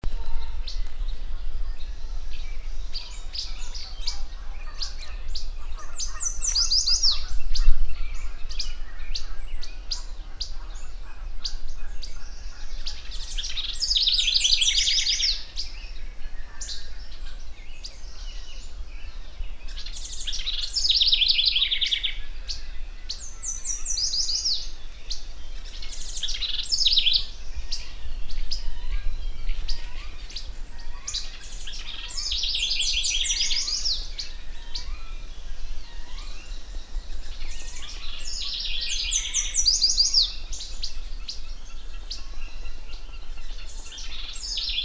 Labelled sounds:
American Yellow Warbler (Setophaga aestiva)
- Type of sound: song
- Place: 3 km south of Fishing Lake, SK, Canada
- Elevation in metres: 3
- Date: 2013-05-22 06:13